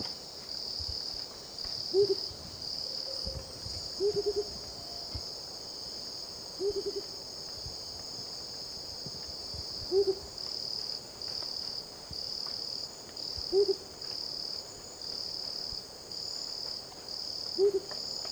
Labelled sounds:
Rufous Motmot (Baryphthengus martii)
- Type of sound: song